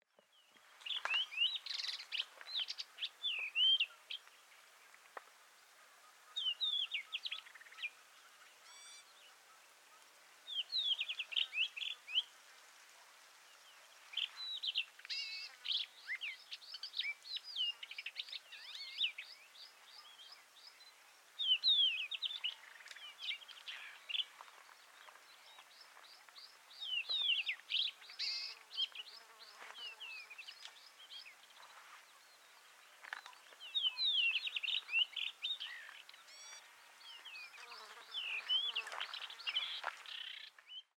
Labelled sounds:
Black Scrub Robin (Cercotrichas podobe)
- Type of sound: song
- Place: Sindia (near Ndayane), M'bour, Région de Thiès, Senegal
- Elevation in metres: 30
- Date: 2023-02-12 10:00